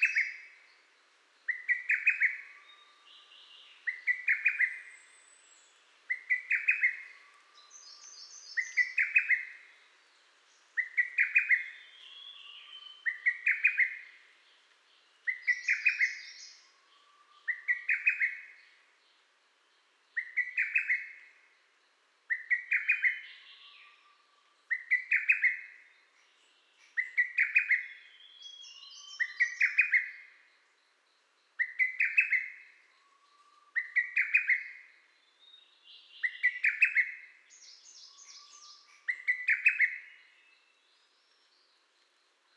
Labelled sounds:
Lesser Cuckoo (Cuculus poliocephalus)
- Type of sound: song